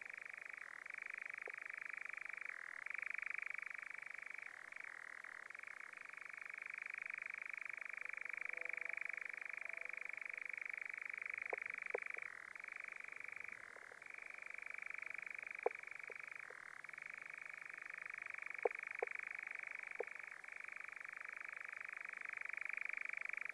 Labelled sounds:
European Nightjar (Caprimulgus europaeus)
- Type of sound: song